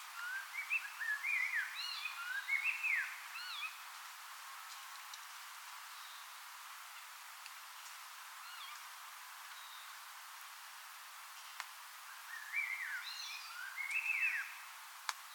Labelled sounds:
African Hill Babbler (Sylvia abyssinica)
- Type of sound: song
- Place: Dibililo camp, Mafwemiro forest, Mpwapwa, Dodoma Region, Tanzania
- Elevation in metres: 1972
- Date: 2019-06-11 11:31